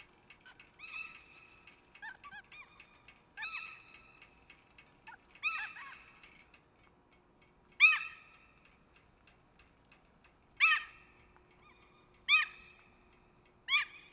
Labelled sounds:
Short-billed Gull (Larus brachyrhynchus)
- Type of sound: call